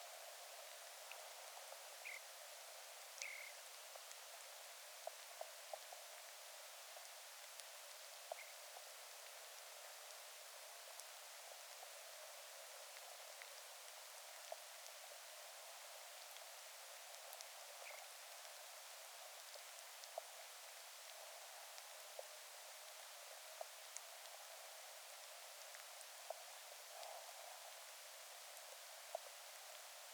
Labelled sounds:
Eurasian Dotterel (Charadrius morinellus)
- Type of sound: call
- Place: Bédoin, Vaucluse, Provence-Alpes-Côte d'Azur, France
- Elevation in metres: 1800
- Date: 2021-04-15 13:00